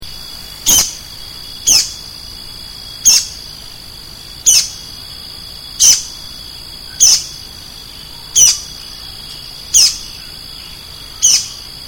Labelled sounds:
Buff-browed Foliage-gleaner (Syndactyla rufosuperciliata)
- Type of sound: call
- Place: Parque Estadual Intervales, SP, Brazil
- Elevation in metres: 830
- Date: 2005-11-09 17:30
- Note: a small group in the undergrowth. secondary forest